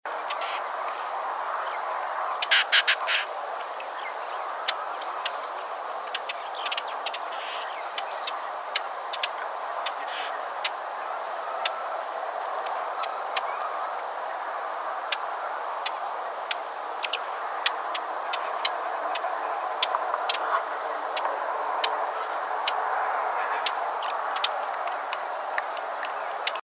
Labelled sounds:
Lesser Whitethroat (Curruca curruca)
- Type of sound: call
- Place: Northeast of Tal Chappar, Rajasthan, India
- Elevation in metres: 300
- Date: 2014-01-13 08:57